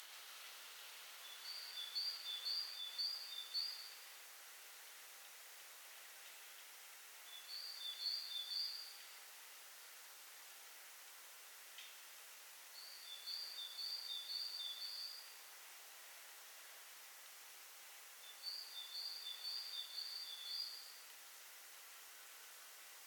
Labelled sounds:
Great Tit (Parus major)
- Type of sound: call
- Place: Plaça Vila VNG - Catalunya, Spain
- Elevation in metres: 20
- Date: 2022-03-05 05:21